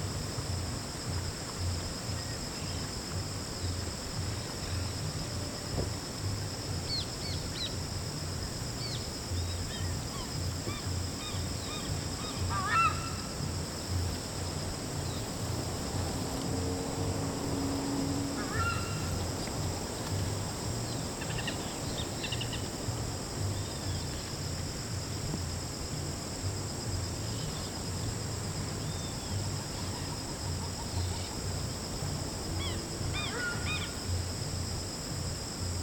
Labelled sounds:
Southern Screamer (Chauna torquata)
- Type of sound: song